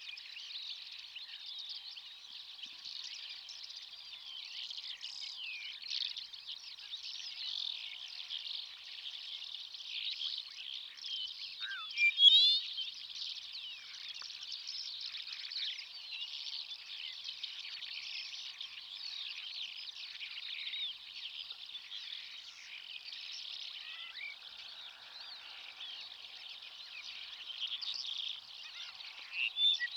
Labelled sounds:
Dupont's Lark (Chersophilus duponti)
- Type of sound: song